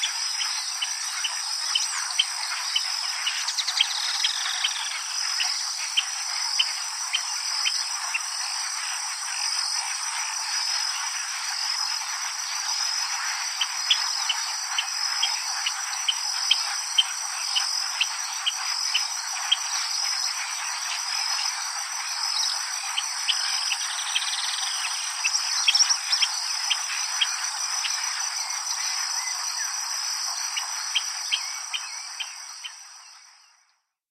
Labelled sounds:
Rufous-sided Crake (Laterallus melanophaius)
- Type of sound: call
- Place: Reserva Ecológica de Guapi Açu (REGUA), RJ, Brazil
- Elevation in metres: 30
- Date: 2015-09-09 18:00